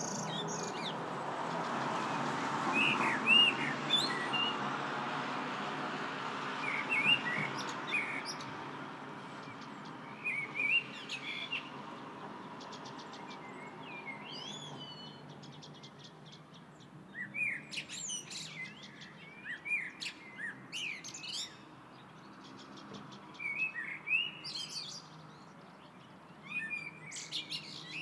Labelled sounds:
Common Blackbird (Turdus merula)
- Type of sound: song